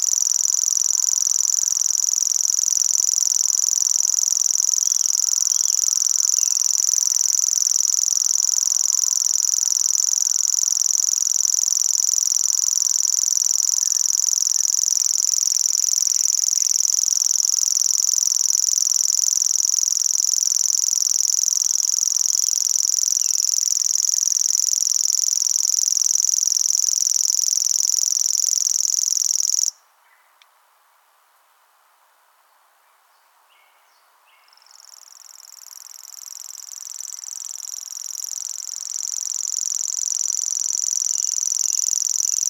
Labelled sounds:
Common Grasshopper Warbler (Locustella naevia)
- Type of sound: song